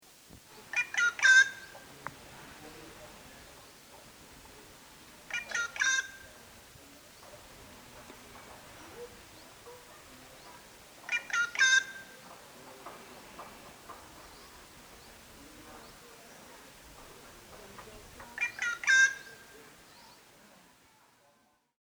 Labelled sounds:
Rufous Treepie (Dendrocitta vagabunda)
- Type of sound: song
- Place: Tmat Boey, Preah Vihear Province, Cambodia
- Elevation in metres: 100